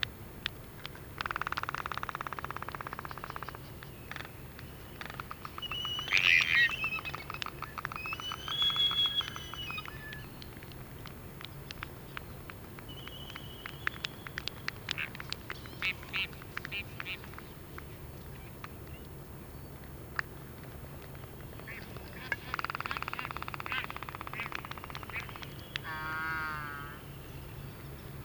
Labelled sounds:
Black-footed Albatross (Phoebastria nigripes)